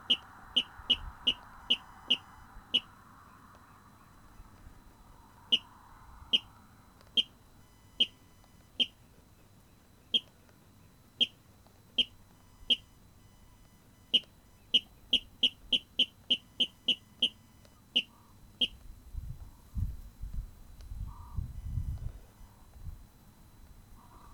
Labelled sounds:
Water Rail (Rallus aquaticus)
- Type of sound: call